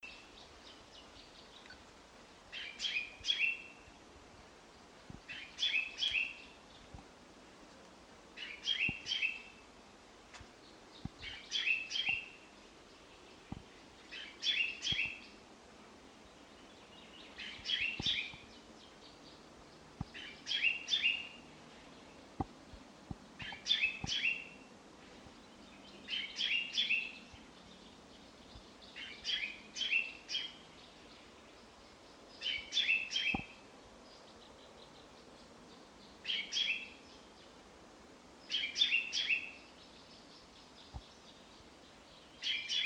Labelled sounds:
Common Chaffinch (Fringilla coelebs)
- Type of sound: song
- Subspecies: canariensis
- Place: Isla de la Gomera (near El Cedro), Santa Cruz de Tenerife, Canarias, Spain
- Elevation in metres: 850
- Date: 2019-02-25 11:00